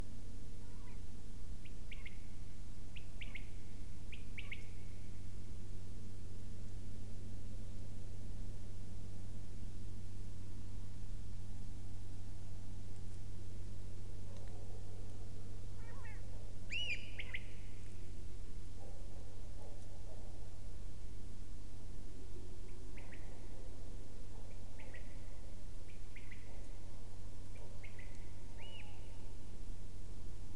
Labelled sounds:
Common Quail (Coturnix coturnix)
- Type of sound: song
- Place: Bishops Wood, near Chipnall, Shropshire/Staffordshire, England, United Kingdom
- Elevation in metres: 140
- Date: 2020-05-25 00:30